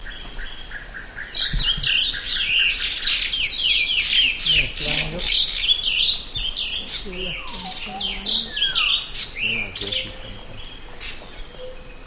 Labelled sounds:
Fraser's Forest Flycatcher (Fraseria ocreata)
- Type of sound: alarm call, call
- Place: Bobiri Butterfly Reserve, Ghana
- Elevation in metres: 240
- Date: 2016-11-21 07:00